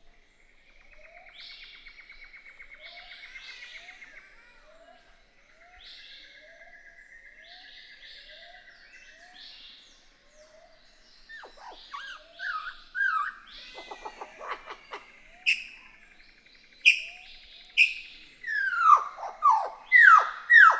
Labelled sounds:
Albert's Lyrebird (Menura alberti)
- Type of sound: song